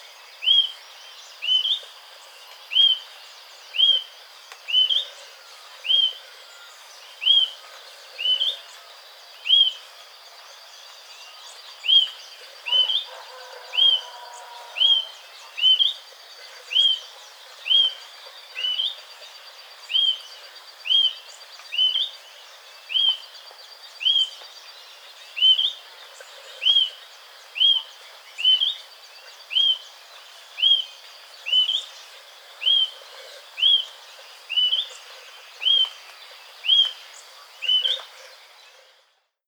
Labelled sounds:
Smoke-colored Pewee (Contopus fumigatus)
- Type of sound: song
- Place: Amagusa Reserve Pichincha, Ecuador
- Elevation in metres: 1300
- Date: 2017-09-25 06:15